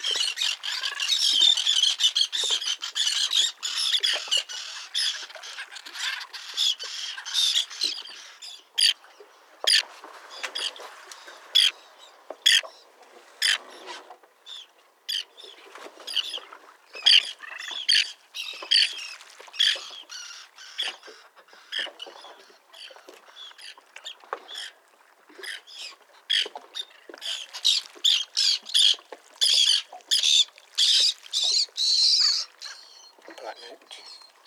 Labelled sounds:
Black-naped Tern (Sterna sumatrana)
- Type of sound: call